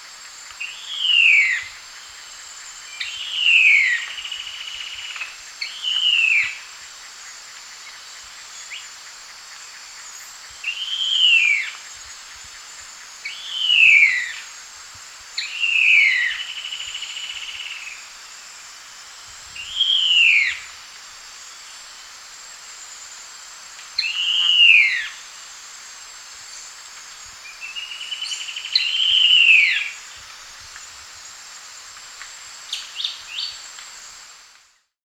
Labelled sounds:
Chestnut-winged Foliage-gleaner (Dendroma erythroptera)
- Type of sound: call